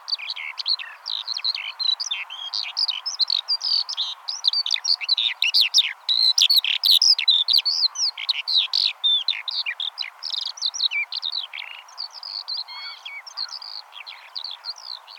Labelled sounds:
Eurasian Skylark (Alauda arvensis)
- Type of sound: song